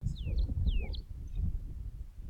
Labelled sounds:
Arabian Lark (Eremalauda eremodites)
- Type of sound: alarm call, flight call
- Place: AlUla, Al Madinah Province, Saudi Arabia
- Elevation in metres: 950
- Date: 2020-12-31 09:00
- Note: Encountered a flock of 35+ birds at this location. Mostly recorded calls and a little faint singing. Bird was likely on the ground as the entire flock was actively foraging. Here is the "tu-wep" alarm call of a bird/birds taking off followed by the "prrp" flight call